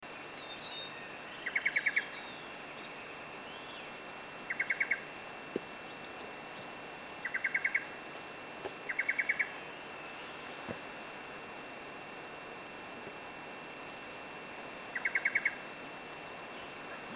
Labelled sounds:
Western Tinkerbird (Pogoniulus coryphaea)
- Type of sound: song
- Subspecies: hildamariae
- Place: Ruhija, Bwindi Impenetrable Forest, Kisoro, Western Region, Uganda
- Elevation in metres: 2400
- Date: 2002-08-23 08:30
- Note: Singing from the top of a bush